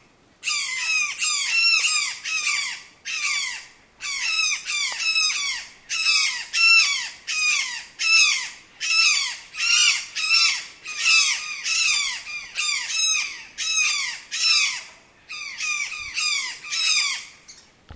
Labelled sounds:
Brown Jay (Psilorhinus morio)
- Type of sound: call